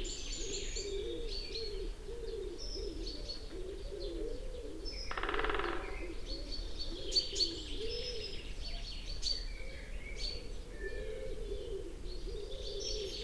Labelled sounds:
Great Spotted Woodpecker (Dendrocopos major)
- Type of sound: drumming